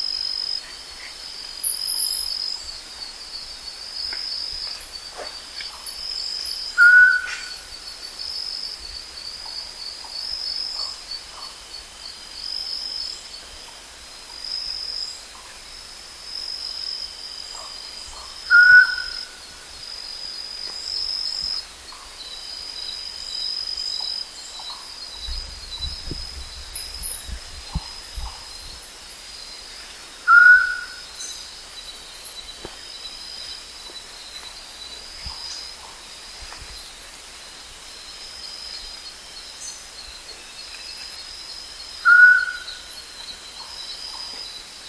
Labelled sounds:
Sulawesi Scops Owl (Otus manadensis)
- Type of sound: song